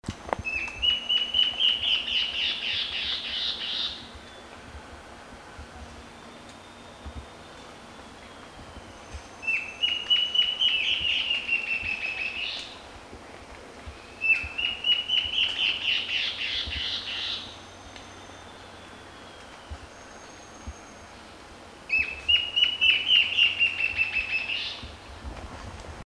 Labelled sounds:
Rondonia Warbling Antbird (Hypocnemis ochrogyna)
- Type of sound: song
- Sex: female, male
- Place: Pousada Jardim da Amazônia, Brazil
- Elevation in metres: 300
- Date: 2018-07-04 07:00